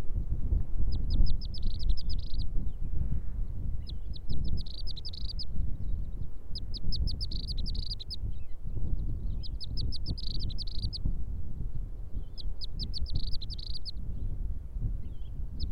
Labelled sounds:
Buff-winged Cinclodes (Cinclodes fuscus)
- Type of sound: song